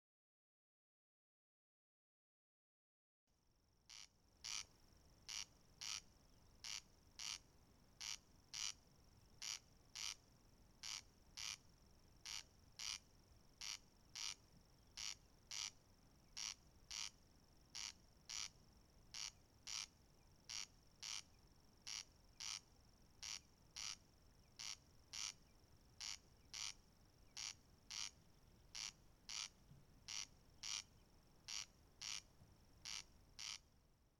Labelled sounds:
Corn Crake (Crex crex)
- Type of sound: song
- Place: Uppsala, Uppsala län, Sweden
- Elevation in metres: 30
- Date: 2022-06-15 00:25